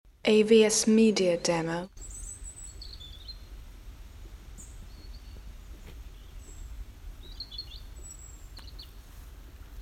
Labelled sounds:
European Robin (Erithacus rubecula)
- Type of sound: song
- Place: Bergschenhoek, Lansingerland, Zuid-Holland, Netherlands
- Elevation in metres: 0
- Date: 2019-10-22 15:41